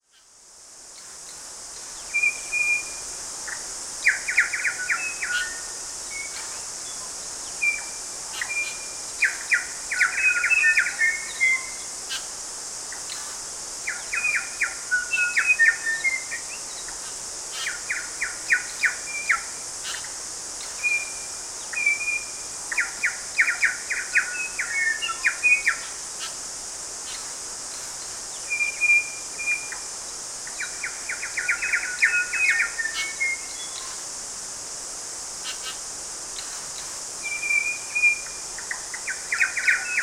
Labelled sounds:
New Zealand Bellbird (Anthornis melanura)
- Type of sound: call, song, cicada
- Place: Pōhara, Golden Bay, Tasman District, Tasman, New Zealand
- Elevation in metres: 10
- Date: 2017-03-29 07:30